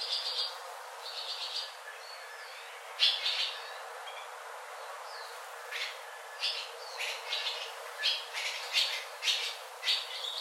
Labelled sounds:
Barn Swallow (Hirundo rustica)